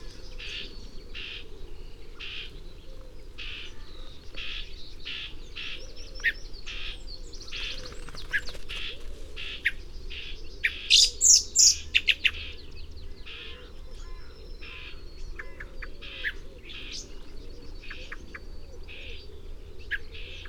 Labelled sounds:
Common Blackbird (Turdus merula)
- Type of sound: call